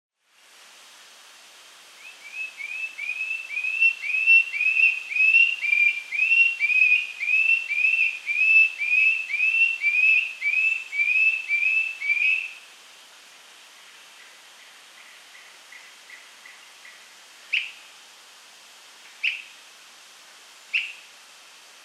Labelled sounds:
Grey-capped Cicadabird (Edolisoma remotum)
- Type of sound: call, song
- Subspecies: saturatius
- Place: Kaitare'ei, Kunua District, Autonomous Region of Bougainville, Papua New Guinea
- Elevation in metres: 800
- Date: 2019-10-25 09:40